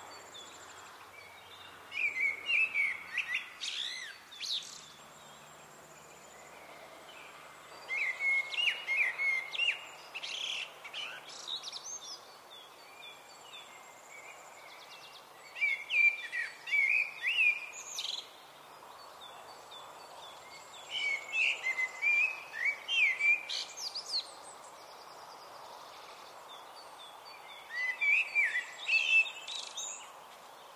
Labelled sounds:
Common Blackbird (Turdus merula)
- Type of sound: song